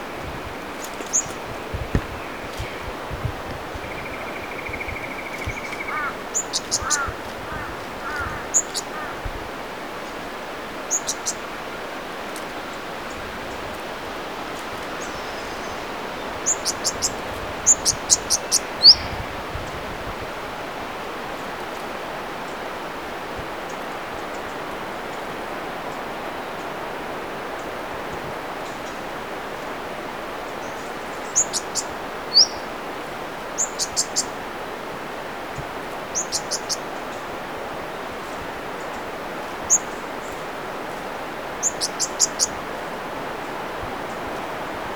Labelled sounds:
Brown Thornbill (Acanthiza pusilla)
- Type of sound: call